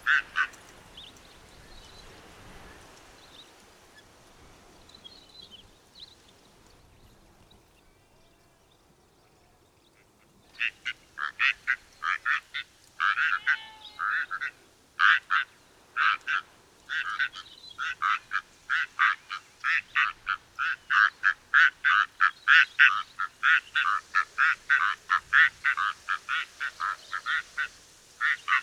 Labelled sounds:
Karoo Korhaan (Eupodotis vigorsii)
- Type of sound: call